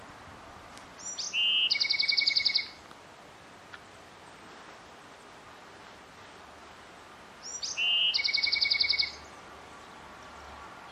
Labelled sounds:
Bewick's Wren (Thryomanes bewickii)
- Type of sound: song
- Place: Oak Bay (near Victoria), Canada
- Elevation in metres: 10
- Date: 2022-04-13 03:30